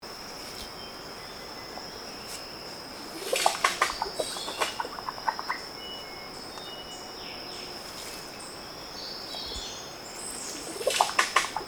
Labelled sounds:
Chestnut-headed Oropendola (Psarocolius wagleri)
- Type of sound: call
- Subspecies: wagleri
- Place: Cusuco National Park, Honduras
- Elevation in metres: 1174
- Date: 2015-07-04 08:00
- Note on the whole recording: Song/call from one of two individuals feeding in a fruiting tree above trail